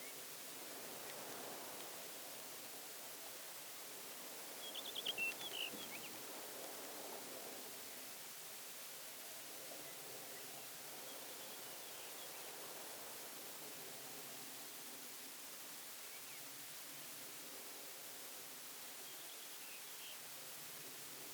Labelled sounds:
Common Rock Thrush (Monticola saxatilis)
- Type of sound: song